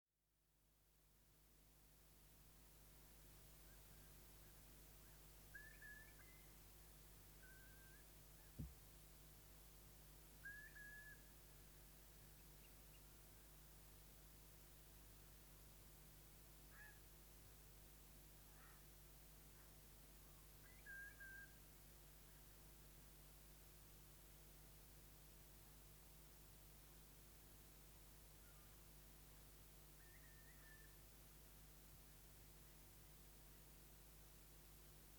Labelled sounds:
Eurasian Curlew (Numenius arquata)
- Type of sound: nocturnal flight call
- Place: Rùm, Highland Council, Scotland, United Kingdom
- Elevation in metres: 10
- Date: 2021-07-09 00:03